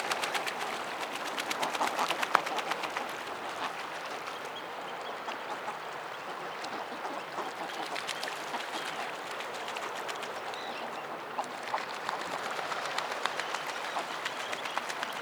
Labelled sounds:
Common Eider (Somateria mollissima)
- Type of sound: call
- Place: Blönduós, Northwestern Region, Iceland
- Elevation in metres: 0
- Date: 2018-07-25 10:00